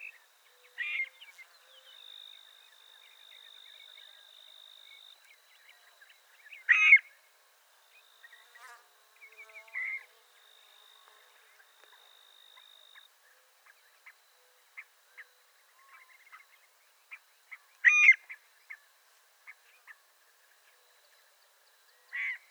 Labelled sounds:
Scaled Quail (Callipepla squamata)